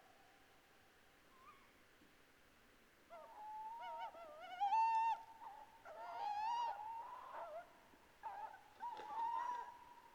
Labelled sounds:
Tawny Owl (Strix aluco)